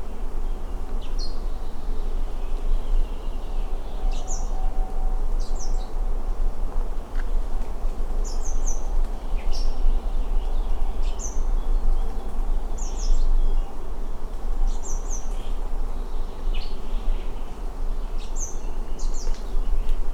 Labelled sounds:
Common Blackbird (Turdus merula)